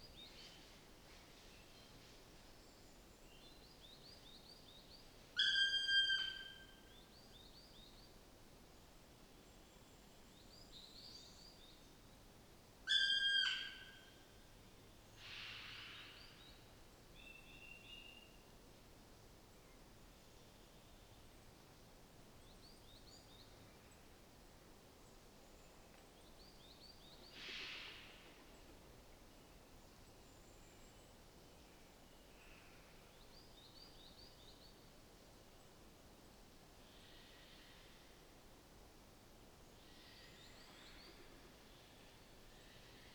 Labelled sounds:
Black Woodpecker (Dryocopus martius)